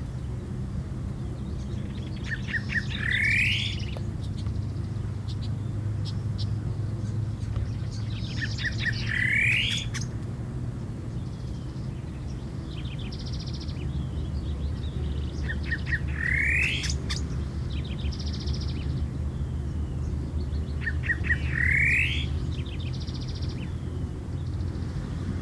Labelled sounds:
Blue-grey Saltator (Saltator coerulescens)